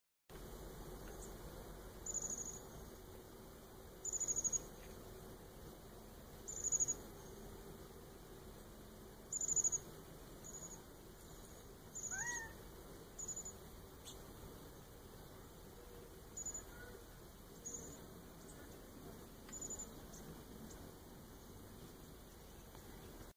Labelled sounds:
American Bushtit (Psaltriparus minimus)
- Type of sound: song
- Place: Silver City, Grant County, New Mexico, United States
- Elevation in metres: 1800
- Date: 2015-07-14 17:30